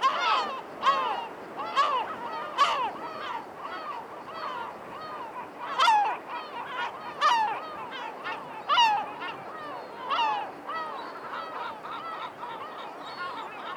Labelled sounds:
Yellow-legged Gull (Larus michahellis)